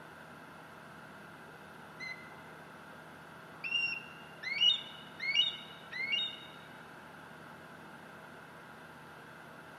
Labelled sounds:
Eurasian Stone-curlew (Burhinus oedicnemus)
- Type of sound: flight call, nocturnal flight call
- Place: Villelongue-de-la-Salanque, Pyrénées-Orientales, Occitanie, France
- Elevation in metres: 10
- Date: 2020-03-31 02:21